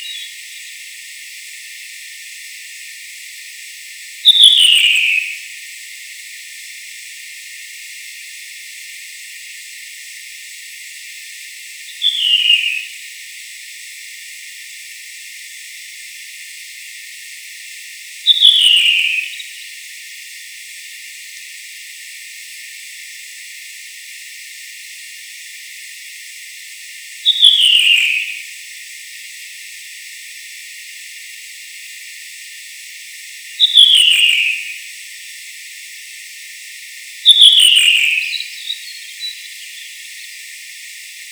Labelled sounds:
Redwing (Turdus iliacus)
- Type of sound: song